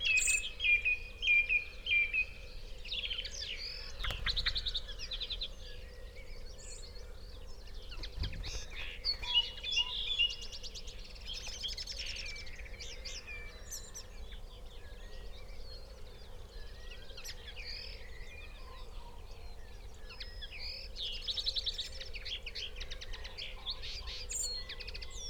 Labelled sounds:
Song Thrush (Turdus philomelos)
- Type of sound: song